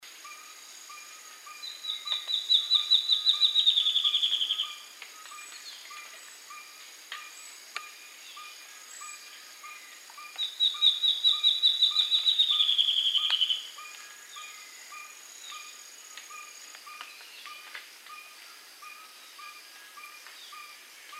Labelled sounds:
Rufous-faced Antbird (Myrmelastes rufifacies)
- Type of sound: song
- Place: Reserva Biológica do Jarú, Ji-Paraná, Rondônia, Brazil
- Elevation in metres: 250
- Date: 2006-09-10 9:45